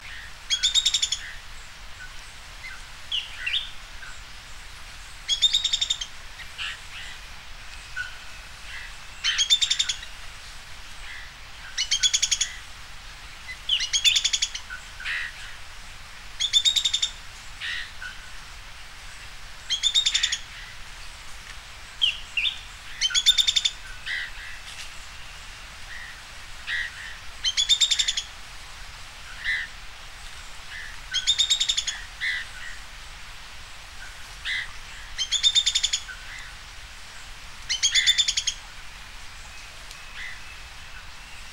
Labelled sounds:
Fork-tailed Tody-Tyrant (Hemitriccus furcatus)
- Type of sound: song
- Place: Ubatuba - Pica Pau area, Sao Paulo, Brazil
- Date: 2004-07-23 15:00
- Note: ID certainty 100%. (Archiv. tape 323 side A track 39 seq. C)